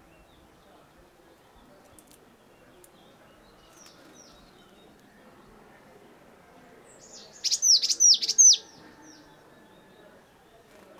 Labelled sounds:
African Blue Tit (Cyanistes teneriffae)
- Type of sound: song